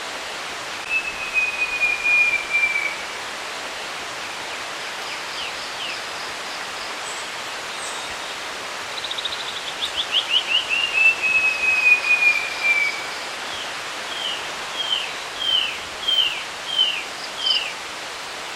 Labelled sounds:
Short-tailed Babbler (Pellorneum malaccense)
- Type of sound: call, song
- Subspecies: malaccense
- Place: Meru Valley, Ipoh, Kinta, Perak, Malaysia
- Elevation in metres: 80
- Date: 2013-08-30 18:30
- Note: Filtered for water noise